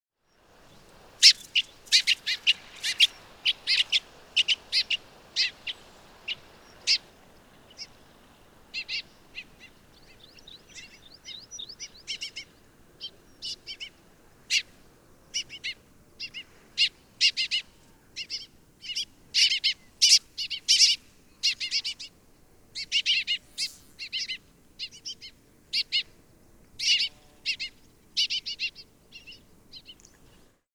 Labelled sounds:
Plain Mountain Finch (Leucosticte nemoricola)
- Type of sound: call
- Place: Lokat Bangus (Little Bangus Valley), Jammu and Kashmir, India
- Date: 2019-06-28 5:58